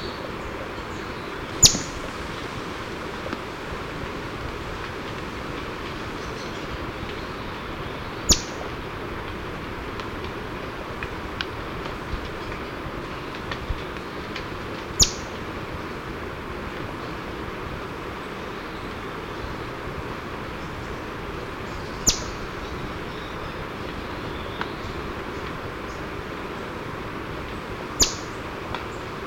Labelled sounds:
Flavescent Flycatcher (Myiophobus flavicans)
- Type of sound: call